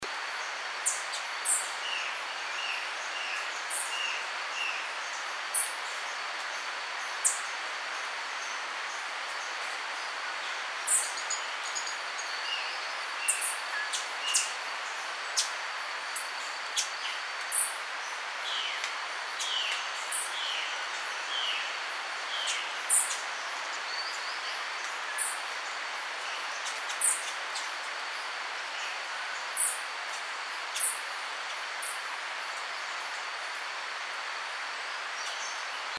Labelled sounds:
Black-faced Dacnis (Dacnis lineata)
- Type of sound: call
- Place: 15 km ENE Villa Rica, Pasco dept, Peru
- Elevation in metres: 1250
- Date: 2012-06-20 06:45
- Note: Natural calls from a bird in a small tree at edge of trail on slope amid coffee plantations. Seen only as a silhouette, after which it flew with the accompanying Tangara cyanicollis